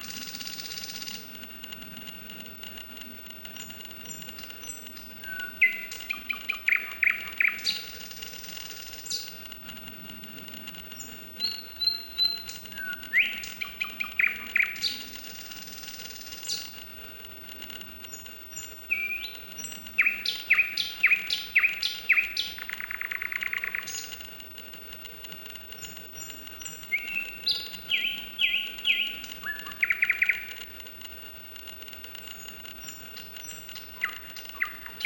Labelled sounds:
Thrush Nightingale (Luscinia luscinia)
- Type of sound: song